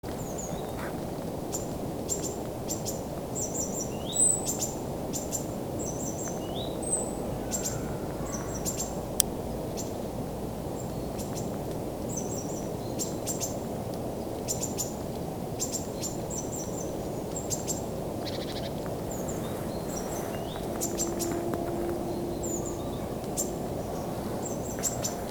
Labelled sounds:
Great Tit (Parus major)
- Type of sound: call
- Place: Cheboksary, gorod Cheboksary, Республика Чувашская - Чувашия, Russian Federation
- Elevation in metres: 190
- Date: 2015-03-07 09:00